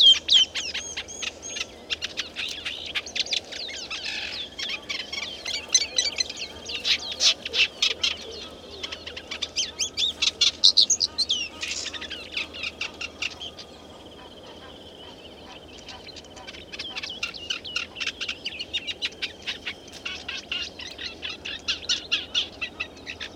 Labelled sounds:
African Reed Warbler (Acrocephalus baeticatus)
- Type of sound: song